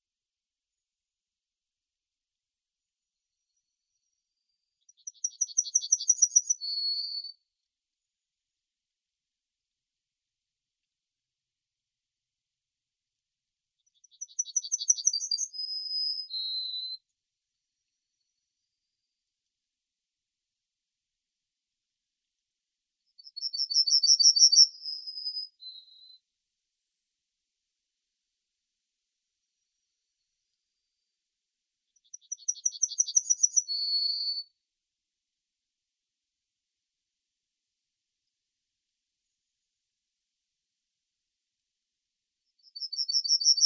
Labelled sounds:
Yellowhammer (Emberiza citrinella)
- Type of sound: song